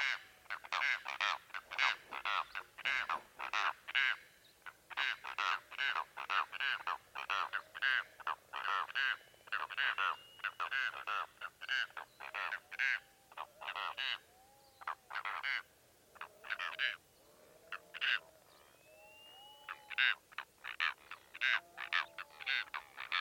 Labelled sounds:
Blue Korhaan (Eupodotis caerulescens)